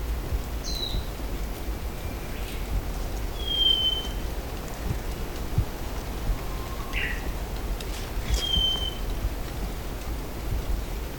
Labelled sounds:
White's Thrush (Zoothera aurea)
- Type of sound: song